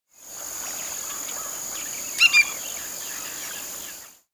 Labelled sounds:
Greater Yellowlegs (Tringa melanoleuca)
- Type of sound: call
- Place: River Lakes Conservation Area near Viera, Brevard Co, Florida, United States
- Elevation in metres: 0
- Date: 2016-12-05 08:16